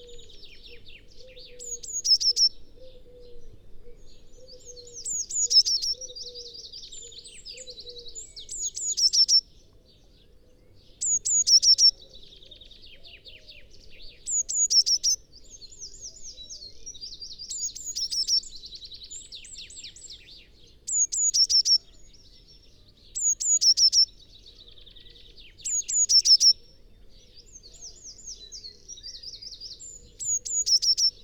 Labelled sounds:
Eurasian Blue Tit (Cyanistes caeruleus)
- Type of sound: call